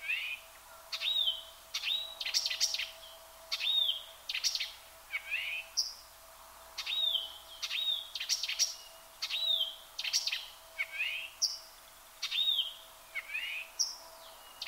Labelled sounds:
Blyth's Reed Warbler (Acrocephalus dumetorum)